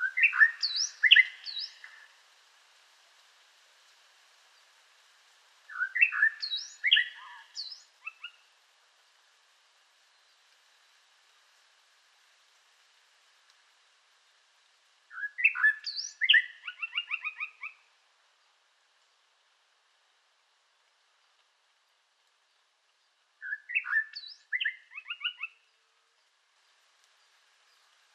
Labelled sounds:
Blue Mockingbird (Melanotis caerulescens)
- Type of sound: song